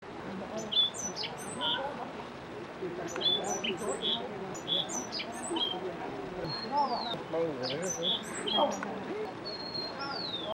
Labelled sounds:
Orange-billed Nightingale-Thrush (Catharus aurantiirostris)
- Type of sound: song
- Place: Parque El Boqueron, El Salvador
- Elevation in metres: 1800
- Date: 2014-06-08 10:00